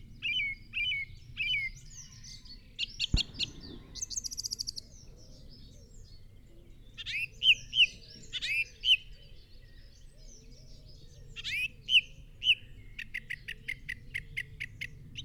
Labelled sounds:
Song Thrush (Turdus philomelos)
- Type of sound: song